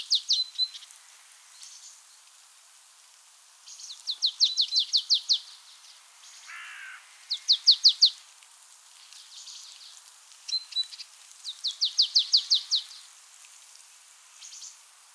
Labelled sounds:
Marsh Tit (Poecile palustris)